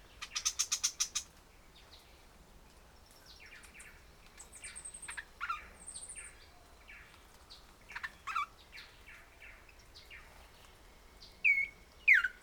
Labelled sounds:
Long-billed Wren (Cantorchilus longirostris)
- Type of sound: call